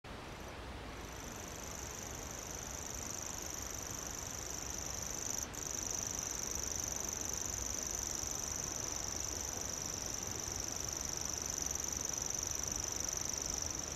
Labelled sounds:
Common Grasshopper Warbler (Locustella naevia)
- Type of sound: song
- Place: Wilhelmshaven, Lower Saxony, Germany
- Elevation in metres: 0
- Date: 2014-05-22 22:30
- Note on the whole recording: on warm evening in a small tree of a group between two meadows, about 45 minutes after sunset, starting about 10 minutes earlier, distance 20m, after 2 or 3 days of southerly wind, at time of recording it became gusty because of an passing cold front